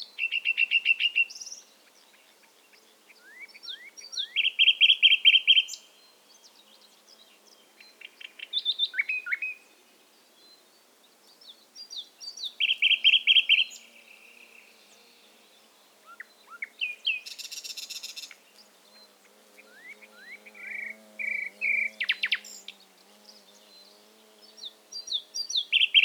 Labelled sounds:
Common Nightingale (Luscinia megarhynchos)
- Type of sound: song